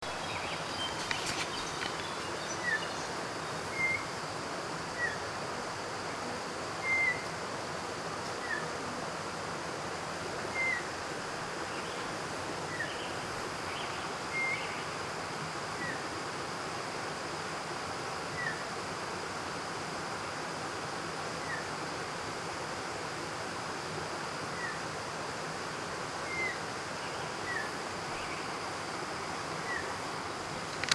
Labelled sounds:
Yellow-backed Oriole (Icterus chrysater)
- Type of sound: song
- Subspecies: chrysater
- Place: Aldea las Hojas, Area Protegida Trinacional [Trifinio] Montecristo, Ocotepeque, Honduras
- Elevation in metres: 2000
- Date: 2016-07-11 09:00